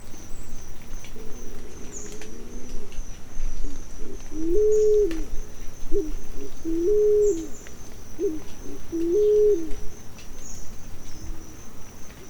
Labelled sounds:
Scaled Pigeon (Patagioenas speciosa)
- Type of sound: song
- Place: c30 km N of Guayaramerin, Beni, BO, Bolivia
- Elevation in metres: 150
- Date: 2005-10-15 06:22
- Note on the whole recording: track T195. Habitat: Short stature dry forest. Weather: Overcast